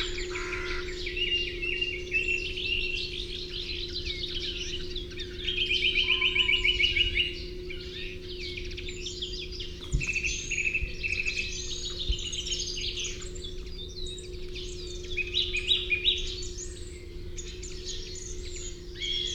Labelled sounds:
Song Thrush (Turdus philomelos)
- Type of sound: song